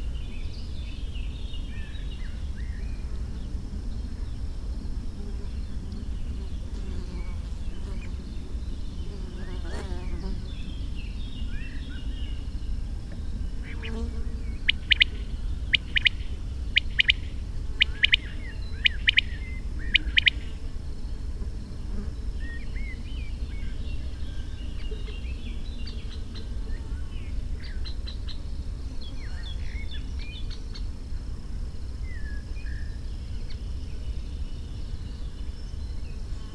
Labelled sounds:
Common Quail (Coturnix coturnix)
- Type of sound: song